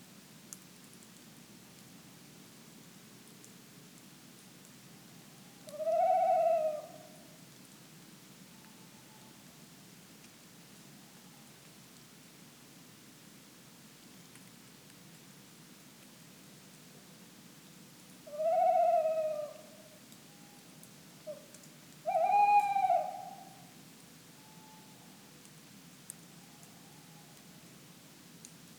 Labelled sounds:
Tawny Owl (Strix aluco)
- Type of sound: song